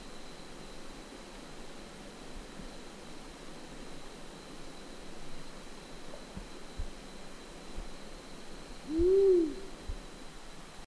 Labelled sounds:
Striped Owl (Asio clamator)
- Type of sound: song